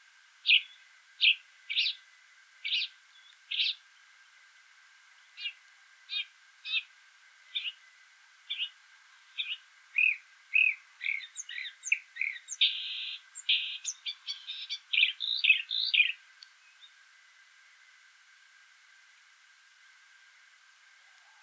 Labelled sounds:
Marsh Warbler (Acrocephalus palustris)
- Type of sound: song